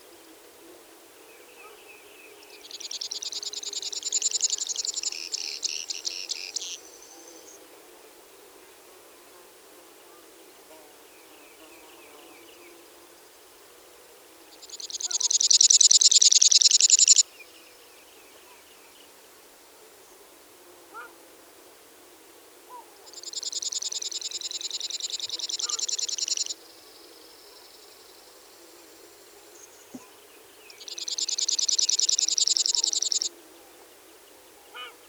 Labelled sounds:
Pechora Pipit (Anthus gustavi)
- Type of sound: song